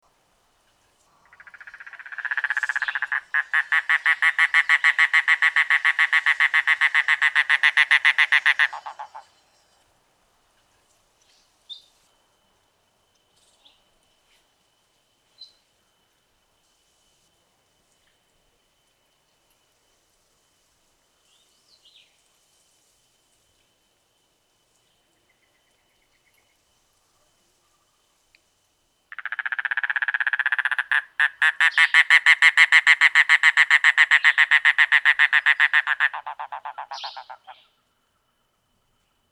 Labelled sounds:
Mangrove Cuckoo (Coccyzus minor)
- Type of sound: song
- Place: La Cumbre, Colima, Mexico
- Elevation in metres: 750
- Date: 2015-05-28 09:00
- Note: song from the same bird as in XC265327, in response to playback. Interval greatly shortened